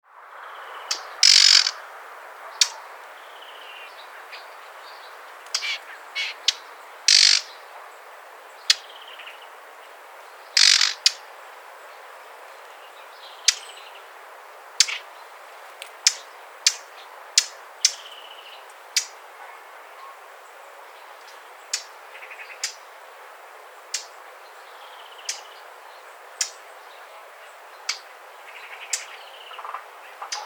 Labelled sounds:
Marsh Warbler (Acrocephalus palustris)
- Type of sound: call
- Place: Mława, mławski, mazowieckie, Poland
- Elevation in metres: 130
- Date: 2015-07-16 06:30